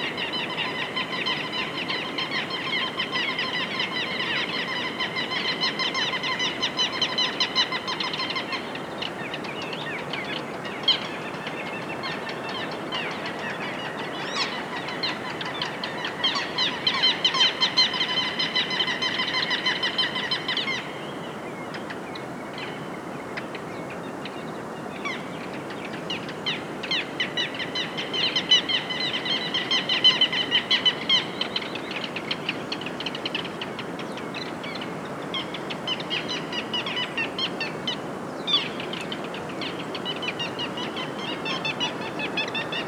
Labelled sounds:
Little Gull (Hydrocoloeus minutus)
- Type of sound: call